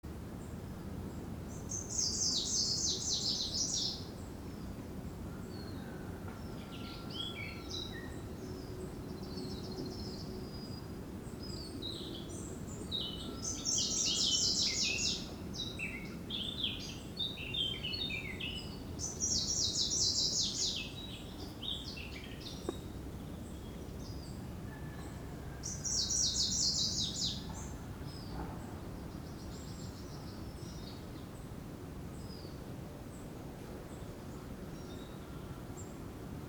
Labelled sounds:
Greenish Warbler (Phylloscopus trochiloides)
- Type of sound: song
- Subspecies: viridanus
- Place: Sin'yaly, Cheboksarskiy Rayon, Chuvashia, Russian Federation
- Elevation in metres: 130
- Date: 2020-07-04 07:30